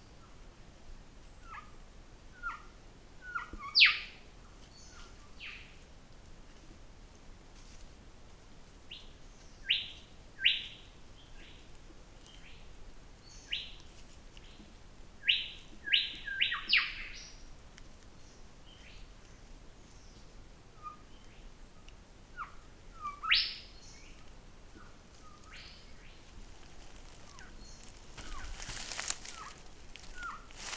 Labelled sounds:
Mangrove Golden Whistler (Pachycephala melanura)
- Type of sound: song